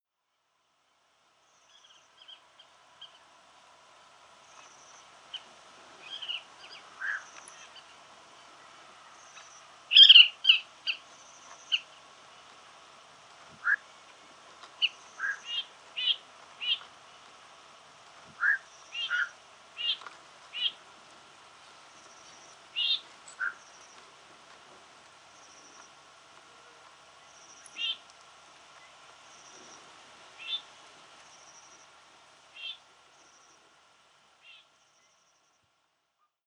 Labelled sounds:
Collared Pratincole (Glareola pratincola)
- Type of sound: flight call
- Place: Área Metropolitana de Sevilla (near Isla Mayor), Sevilla, Andalucía, Spain
- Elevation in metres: 0
- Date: 2018-08-06 21:39
- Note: About 6-8 birds flew over the recorder when I left